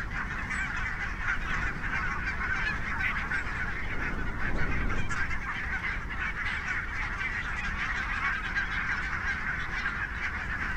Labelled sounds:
Barnacle Goose (Branta leucopsis)